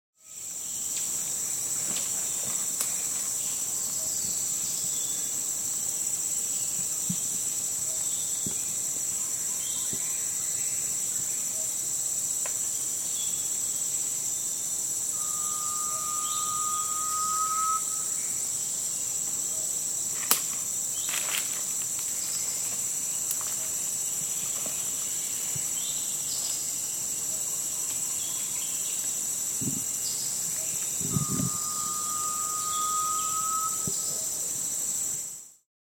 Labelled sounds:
Black-crowned Pitta (Erythropitta ussheri)
- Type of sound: call
- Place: Tabin Wildlife Preserve, Lahad Datu, Sabah, Malaysia
- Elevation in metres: 280
- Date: 2018-08-02 16:00